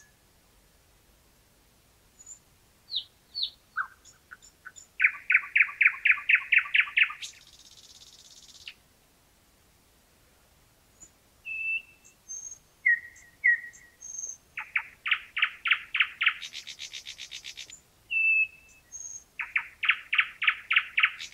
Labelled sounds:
Thrush Nightingale (Luscinia luscinia)
- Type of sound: song